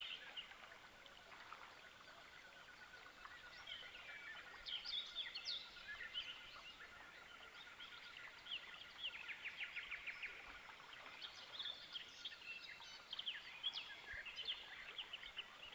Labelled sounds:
Common Goldeneye (Bucephala clangula)
- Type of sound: wing noise
- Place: Medvedevskiy rayon, Mari El Republic, Russian Federation
- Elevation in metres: 80
- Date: 2013-05-20 05:30